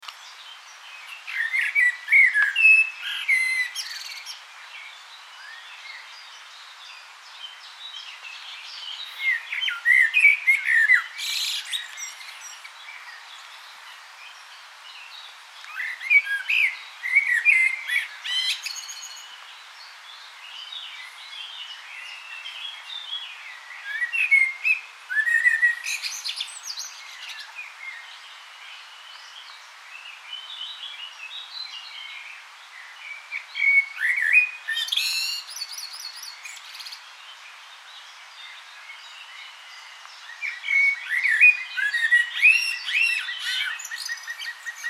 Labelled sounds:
Common Blackbird (Turdus merula)
- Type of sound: song
- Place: Lütetsburg, Niedersachsen, Schlosspark Lütetsburg, Germany
- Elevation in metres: 10
- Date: 2015-05-15 19:13
- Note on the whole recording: top of an oak on an artificial hill in a park